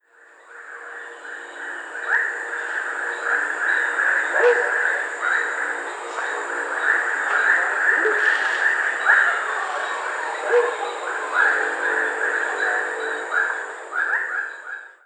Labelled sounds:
Spotted Wood Owl (Strix seloputo)
- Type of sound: song
- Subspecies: seloputo
- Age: adult
- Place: North Seberang Perai (near Kubang Semang), Pulau Pinang, Malaysia
- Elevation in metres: 10
- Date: 2017-11-18 19:00